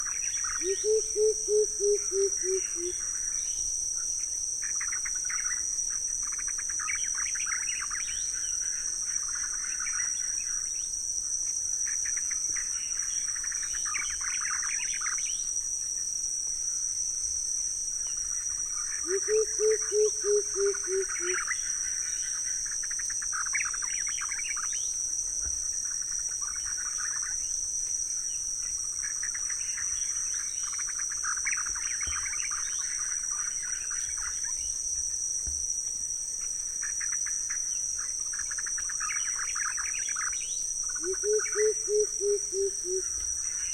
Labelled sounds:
Black-throated Coucal (Centropus leucogaster)
- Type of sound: song
- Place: Kakum NP, Ghana
- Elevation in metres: 140
- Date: 2001-01-16 10:00
- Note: No modification. No exact coordinates, within a kilometre of the entrance of Kakum NP. Identification thanks to Mr. Jacques Girard